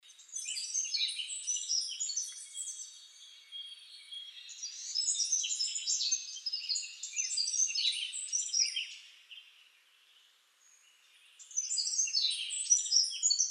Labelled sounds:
Rufous-browed Wren (Troglodytes rufociliatus)
- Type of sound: song
- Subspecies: rehni
- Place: Campamento El Triunfo, Chiapas, Mexico
- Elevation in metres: 2000
- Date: 2015-03-25 09:25